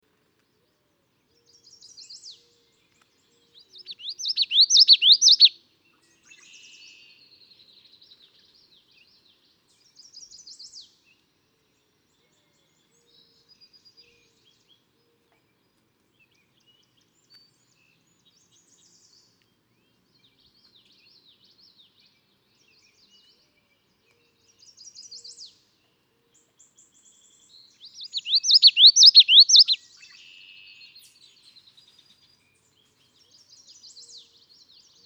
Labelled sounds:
Common Yellowthroat (Geothlypis trichas)
- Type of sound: song
- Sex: male
- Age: adult
- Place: Lancy Brook Wetlands Brookline / Mason, Hillsborough County, New Hampshire, United States
- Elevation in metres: 110
- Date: 2020-05-25 11:00